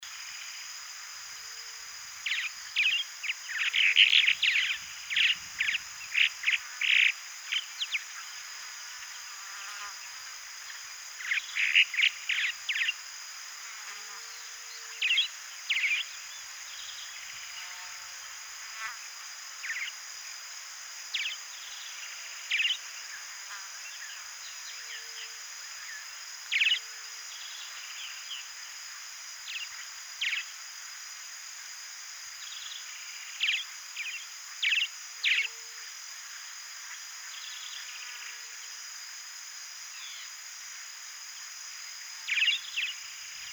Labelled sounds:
Grey-breasted Martin (Progne chalybea)
- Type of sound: call
- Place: União Biological Reserve, Casimiro de Abreu / Rio das Ostras, Rio de Janeiro, Brazil
- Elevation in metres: 50
- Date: 2015-04-23 09:24